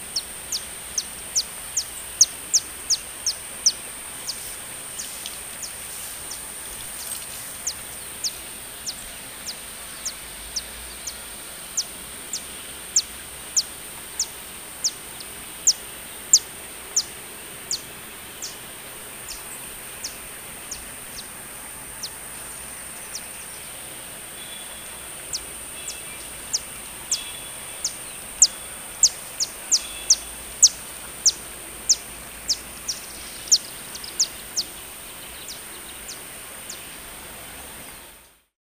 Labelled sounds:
Chimney Swift (Chaetura pelagica)
- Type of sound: flight call
- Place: Columbia Rd hammock, Cape Canaveral, Brevard County, Florida, United States
- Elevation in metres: 0
- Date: 2018-05-15 09:04